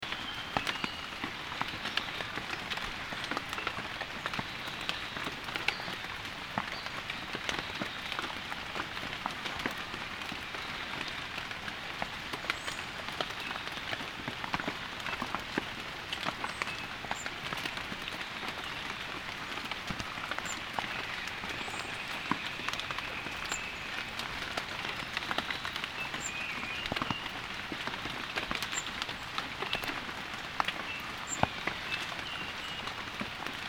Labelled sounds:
Russet-tailed Thrush (Zoothera heinei)
- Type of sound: call
- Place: Upper Horseshoe Creek, Kyogle Council, New South Wales, Australia
- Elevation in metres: 1050
- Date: 2020-03-28 06:30